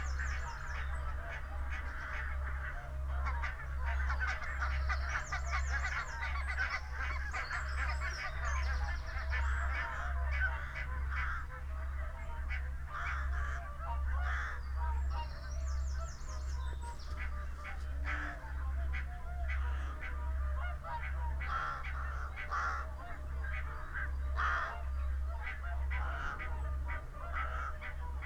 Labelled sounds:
Barnacle Goose (Branta leucopsis)